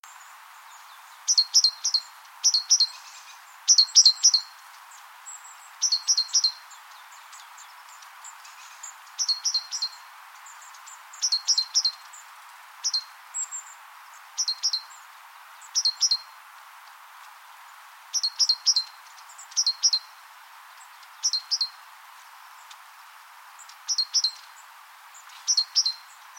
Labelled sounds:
Great Tit (Parus major)
- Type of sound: call
- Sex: male
- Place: Cudrefin, Broye-Vully, Vaud, Switzerland
- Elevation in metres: 420
- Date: 2017-02-25 13:15